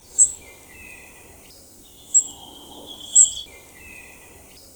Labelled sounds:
Red-breasted Flycatcher (Ficedula parva)
- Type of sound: call
- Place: Sallaajärvi, Jyväskylä, Central Finland, Finland
- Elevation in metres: 160
- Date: 2008-05-26 07:00